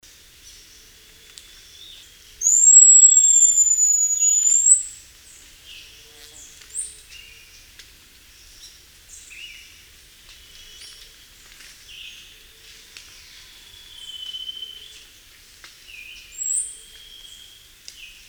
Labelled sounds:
Golden-breasted Fruiteater (Pipreola aureopectus)
- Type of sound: call
- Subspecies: decora
- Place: El Dorado Lodge, Santa Marta, Magdalena, Colombia
- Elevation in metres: 1850
- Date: 2019-06-02 17:13